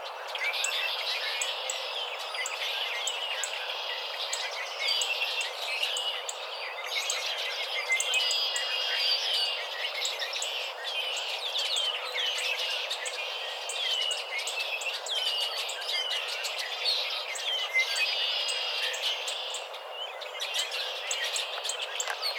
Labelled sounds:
Red-winged Blackbird (Agelaius phoeniceus)
- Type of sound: call